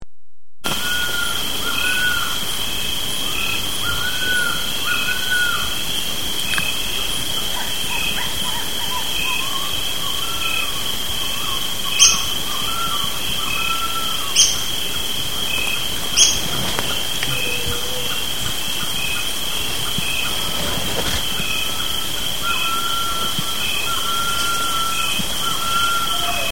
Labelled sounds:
Golden-headed Quetzal (Pharomachrus auriceps)
- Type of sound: Song
- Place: Alto Cantagallos, San Vicente, Yariguies, Santander, 06°49’N, 73°22’W, Colombia
- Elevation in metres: 2400